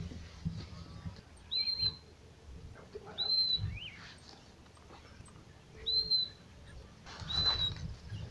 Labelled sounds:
Southern Beardless Tyrannulet (Camptostoma obsoletum)
- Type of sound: song
- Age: adult
- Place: Federal, Entre Ríos, Argentina
- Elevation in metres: 60
- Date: 2019-10-05 18:00